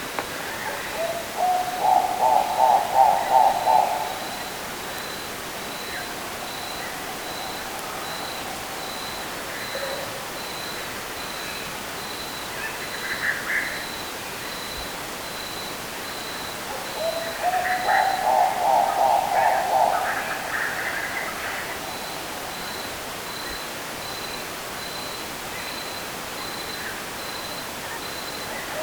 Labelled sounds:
Livingstone's Turaco (Tauraco livingstonii)